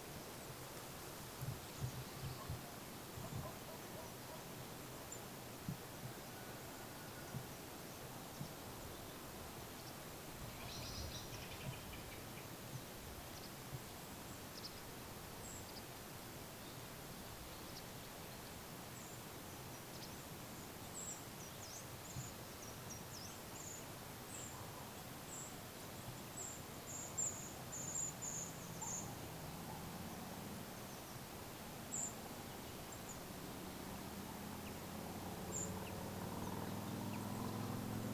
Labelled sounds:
Short-toed Treecreeper (Certhia brachydactyla)